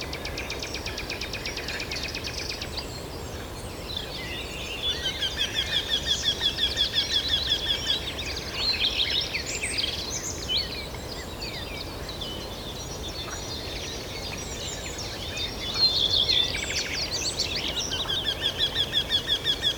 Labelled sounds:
Eurasian Wryneck (Jynx torquilla)
- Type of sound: song